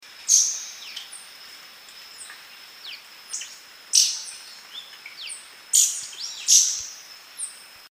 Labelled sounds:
Yellow-green Grosbeak (Caryothraustes canadensis)
- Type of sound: call
- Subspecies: canadensis
- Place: La Escalera, Bolívar, Venezuela
- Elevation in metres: 1400
- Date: 2009-03-20